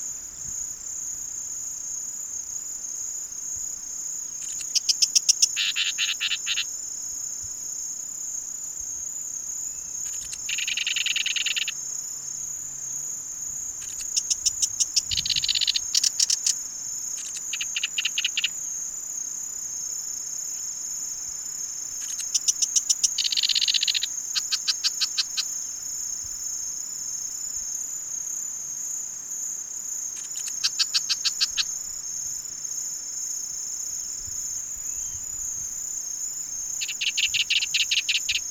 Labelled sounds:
Grass Wren (Cistothorus platensis)
- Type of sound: song
- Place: Rio Kukenan camp on the way to Cerro Roraima, Bolivar, Venezuela
- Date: 2010-11-22